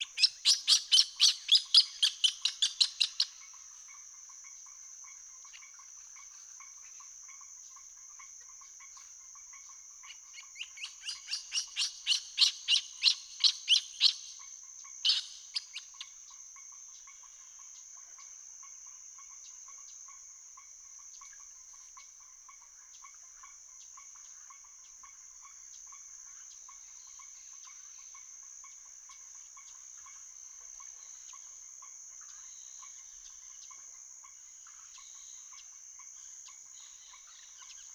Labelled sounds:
Northern Jacana (Jacana spinosa)
- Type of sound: alarm call, call
- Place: Ventanilla, Mazunte, Santa María Tonameca, Oaxaca, Mexico
- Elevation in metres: 60
- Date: 2021-01-12 08:30